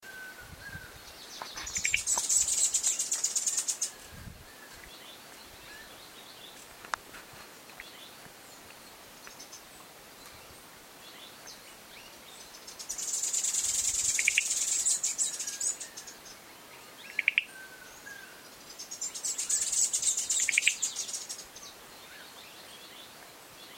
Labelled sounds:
Piura Hemispingus (Sphenopsis piurae)
- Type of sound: call
- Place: Reserva Utuana, Utuana, Loja, Ecuador
- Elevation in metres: 2300
- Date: 2016-01-23 08:30
- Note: Call from a pair in degraded habitat with bushes and some chusquea bamboo near temperate forest